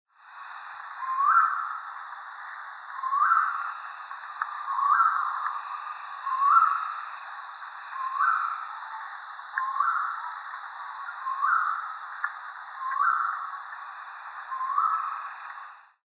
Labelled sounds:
Gould's Frogmouth (Batrachostomus stellatus)
- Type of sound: song
- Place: Tahan river trail. Taman Negara, Pahang, Malaysia
- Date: 2014-06-03 20:30